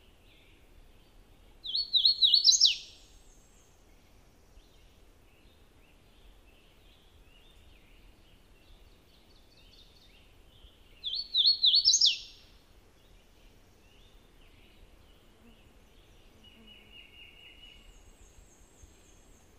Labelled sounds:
Hooded Warbler (Setophaga citrina)
- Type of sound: song